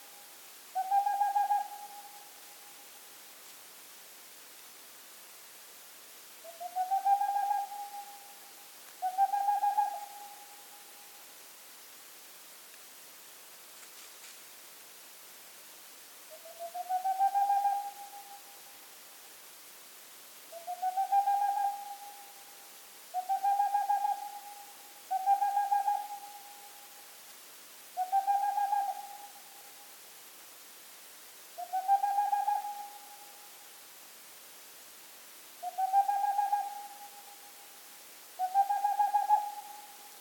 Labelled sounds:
Boreal Owl (Aegolius funereus)
- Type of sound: song